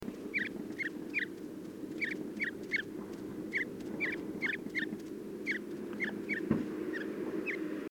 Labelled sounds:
Desert Lark (Ammomanes deserti)
- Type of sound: flight call
- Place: Jabal Shams, Oman
- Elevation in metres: 2500
- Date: 2010-01-27 08:00